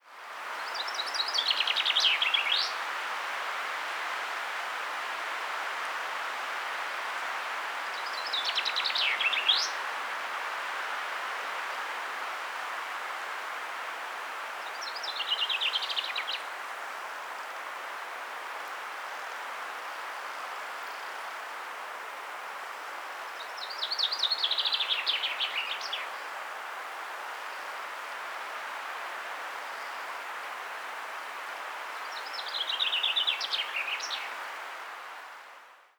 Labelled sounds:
Common Chaffinch (Fringilla coelebs)
- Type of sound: song
- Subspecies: maderensis
- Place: Madeira, Madeira, Portugal
- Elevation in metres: 1400
- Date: 2016-05-02 12:30